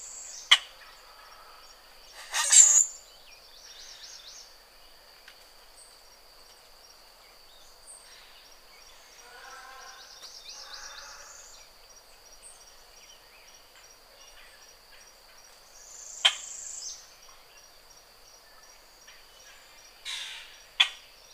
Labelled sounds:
Common Grackle (Quiscalus quiscula)
- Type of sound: song